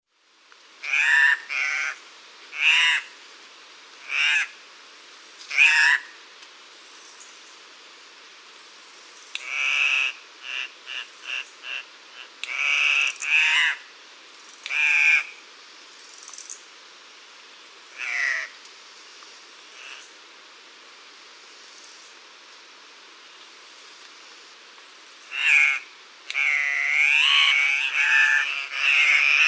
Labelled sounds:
Andean Cock-of-the-rock (Rupicola peruvianus)
- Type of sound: song
- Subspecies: aequatorialis
- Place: Napo: 'Cabañas San Isidro', 1-2 km SW Cosanga, Ecuador
- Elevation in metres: 1950
- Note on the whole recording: Moore et al. 2013: Bird Sounds of Ecuador DVD 3 males